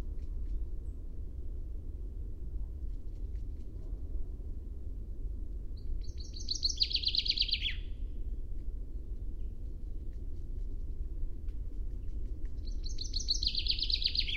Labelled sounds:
Common Chaffinch (Fringilla coelebs)
- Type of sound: song